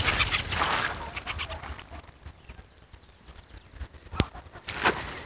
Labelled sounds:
Noble Snipe (Gallinago nobilis)
- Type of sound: call
- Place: Guasca, Cundinamarca, Colombia
- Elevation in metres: 2700
- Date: 2016-10-07 17:48
- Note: Call from flushed bird in flight